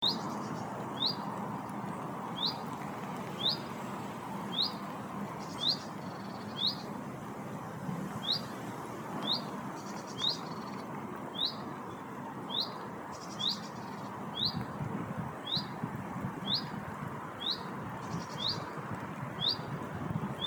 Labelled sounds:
Common Chiffchaff (Phylloscopus collybita)
- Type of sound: call
- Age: adult
- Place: Great Britain (near London), Greater London, England, United Kingdom
- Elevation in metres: 10
- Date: 2021-05-21 13:00